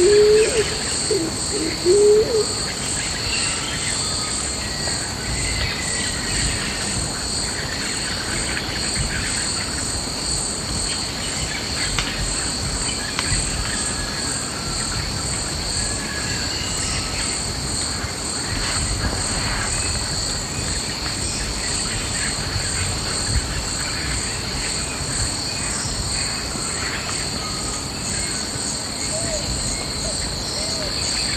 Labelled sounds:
Scaled Pigeon (Patagioenas speciosa)
- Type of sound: song